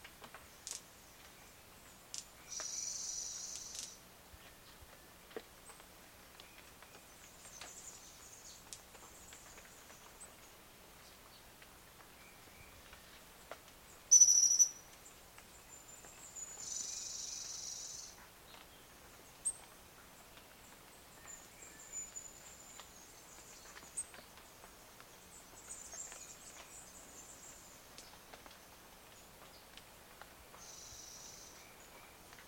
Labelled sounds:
Rufous-headed Pygmy Tyrant (Pseudotriccus ruficeps)